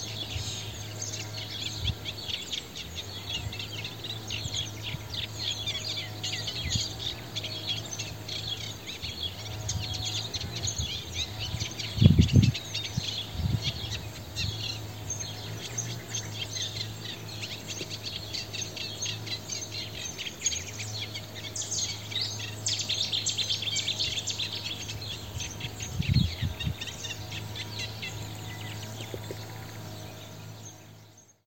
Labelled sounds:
Melodious Warbler (Hippolais polyglotta)
- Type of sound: song